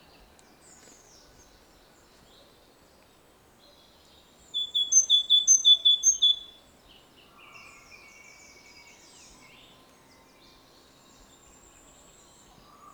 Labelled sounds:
Great Tit (Parus major)